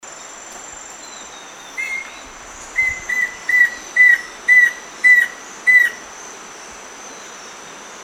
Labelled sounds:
Black-faced Antthrush (Formicarius analis)
- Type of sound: song
- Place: Bosque del Rio Tigre Lodge, Osa Peninsula, Costa Rica
- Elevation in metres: 130
- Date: 2009-12-12 05:27
- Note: From Osa Recording Project. Notes: other individual nearby. Full length wav file available upon request